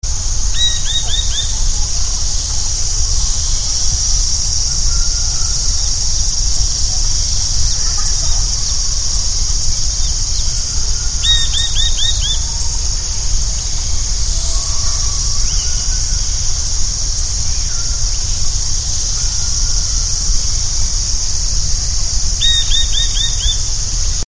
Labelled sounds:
Crimson-winged Woodpecker (Picus puniceus)
- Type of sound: call
- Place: Mului, Gunung Lumut Protection Forest, East Kalimantan, Borneo, Indonesia
- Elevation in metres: 380
- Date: 2005-04-08
- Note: Late afternoon. Along road across 'hutan adat' and 'ladang' fields